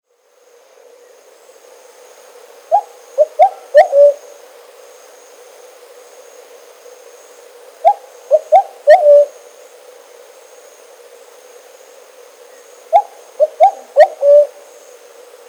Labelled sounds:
Plumbeous Pigeon (Patagioenas plumbea)
- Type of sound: song
- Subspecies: wallacei
- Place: Manacapuru, Amazonas, Brazil
- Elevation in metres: 30
- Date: 2021-05-23 11:16